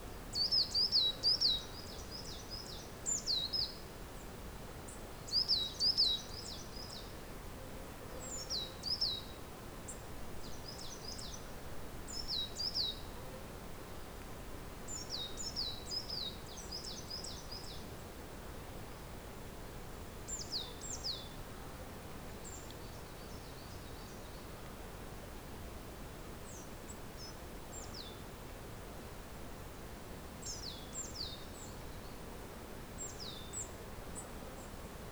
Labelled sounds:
Coal Tit (Periparus ater)
- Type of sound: call, song
- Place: Partizánska Ľupča, Liptovský Mikuláš District, Žilina Region, Slovakia
- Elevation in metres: 1200
- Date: 2013-08-01 07:15
- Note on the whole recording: Not modified. No exact coordinates. Near Magurka